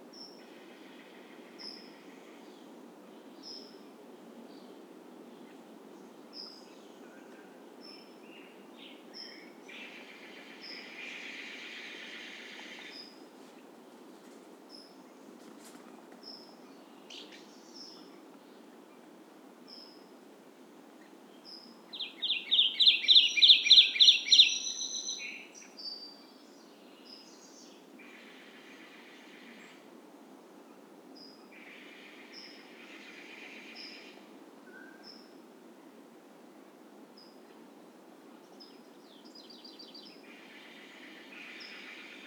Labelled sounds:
Kentucky Warbler (Geothlypis formosa)
- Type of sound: song